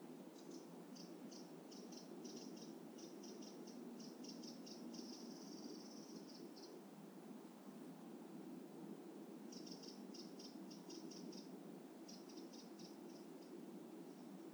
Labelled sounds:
Eurasian Wren (Troglodytes troglodytes)
- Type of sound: alarm call, call
- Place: Bobingen / Schwettinger -in Bayern, Germany
- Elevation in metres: 516
- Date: 2018-11-19